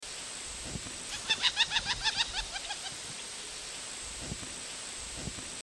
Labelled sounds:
Wattled Jacana (Jacana jacana)
- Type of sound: alarm call
- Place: Viçosa, Minas Gerais, Brazil
- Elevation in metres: 800
- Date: 2013-07-16 14:00